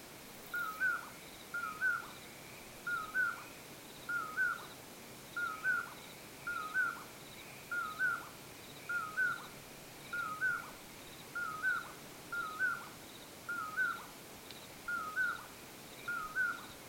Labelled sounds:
Common Poorwill (Phalaenoptilus nuttallii)
- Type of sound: song